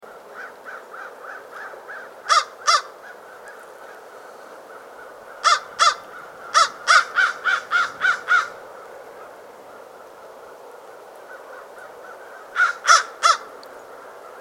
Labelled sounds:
American Crow (Corvus brachyrhynchos)
- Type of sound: call
- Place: Powderhorn Park, Minneapolis, Hennepin, Minnesota, United States
- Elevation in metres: 260
- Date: 2012-11-12 08:30
- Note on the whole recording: A couple of crows calling from about 10m up in neighboring Cottonwood trees. The most interesting part of the cut may also be the most difficult to hear. Toward the end of the cut, one of the crows appears to be taking gulps of air and then hunching its back with its bill tucked down into its chest while making soft hoo-woo sounds @ approx 600Hz. There are 3 of these sounds: at 1:52, 1:57, and 2:03. Also includes a rattle call toward the end